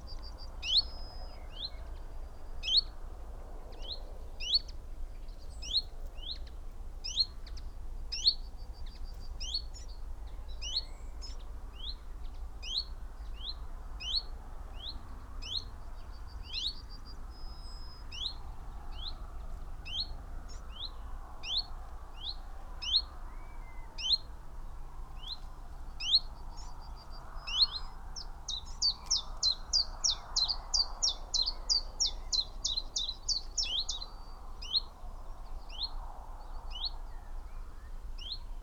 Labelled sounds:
Common Chiffchaff (Phylloscopus collybita)